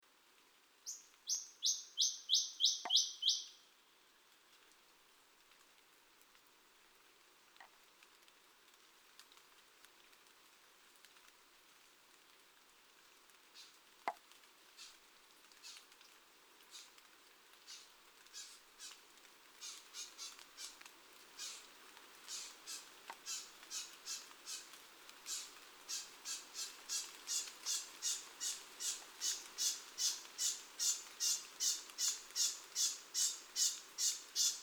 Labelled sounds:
Rufous Scrubbird (Atrichornis rufescens)
- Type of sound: song
- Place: Upper Horseshoe Creek, Kyogle Council, New South Wales, Australia
- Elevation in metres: 1100
- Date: 2018-10-21 09:00